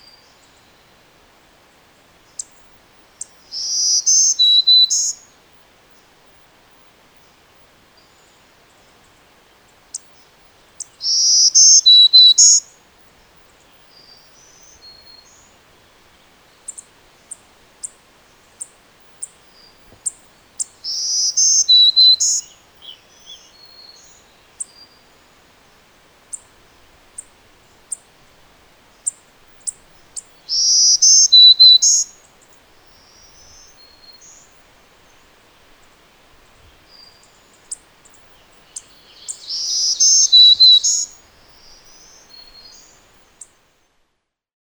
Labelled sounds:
Black-throated Green Warbler (Setophaga virens)
- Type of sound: song